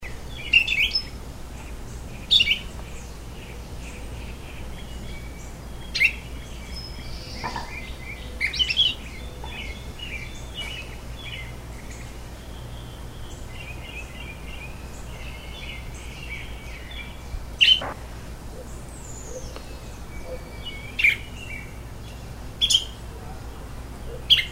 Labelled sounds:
Carolina Wren (Thryothorus ludovicianus)
- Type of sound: song
- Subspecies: ludovicianus
- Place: United States Knoxville, Tennessee, United States
- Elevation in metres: 100
- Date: 2010-07-04